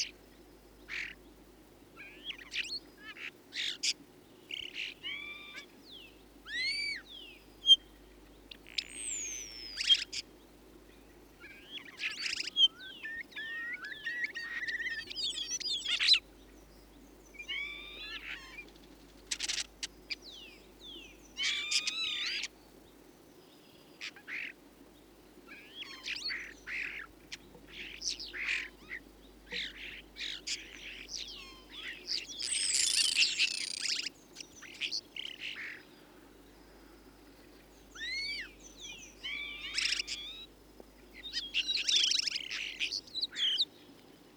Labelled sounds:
Common Starling (Sturnus vulgaris)
- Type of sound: song